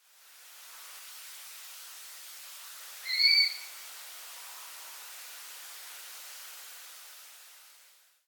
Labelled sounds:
Little Grebe (Tachybaptus ruficollis)
- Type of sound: flight call
- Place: Arnhem, Arnhem, Gelderland, Netherlands
- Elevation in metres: 10
- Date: 2017-09-18 05:31
- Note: Weeeh-call